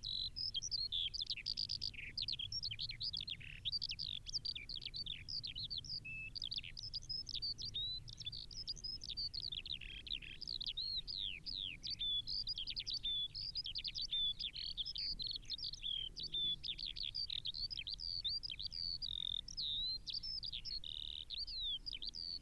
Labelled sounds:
Eurasian Skylark (Alauda arvensis)
- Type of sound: song